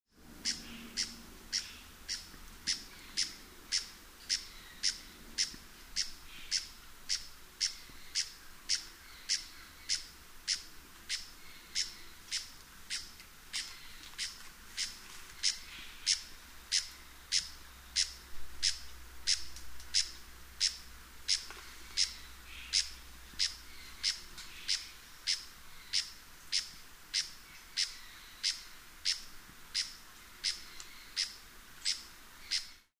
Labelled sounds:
Green-throated Mountaingem (Lampornis viridipallens)
- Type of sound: call
- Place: Finca El Zur, Escuintla, Guatemala
- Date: 2024-02-10 09:00